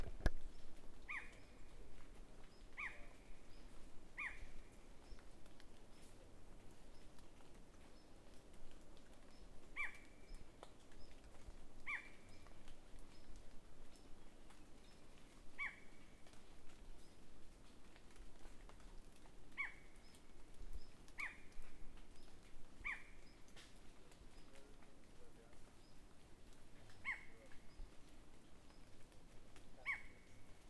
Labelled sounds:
Barred Forest Falcon (Micrastur ruficollis)
- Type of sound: song
- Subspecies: interstes
- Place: Cerro Altamira, Maldonado, Carchi prov., Ecuador
- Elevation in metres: 2200
- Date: 2018-12-22 07:30
- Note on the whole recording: early morning natural song